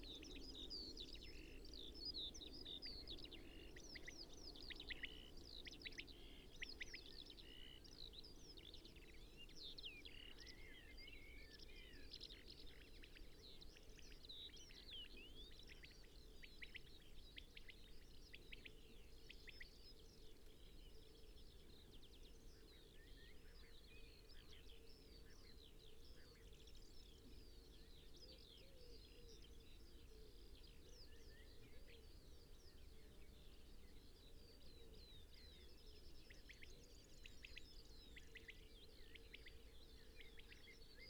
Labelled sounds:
Eurasian Skylark (Alauda arvensis)
- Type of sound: song